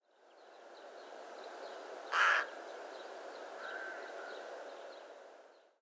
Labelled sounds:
Rook (Corvus frugilegus)
- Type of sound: flight call
- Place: Tychy Hetmańska (near Tychy), Tychy, śląskie, Poland
- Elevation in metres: 260
- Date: 2020-04-21 05:37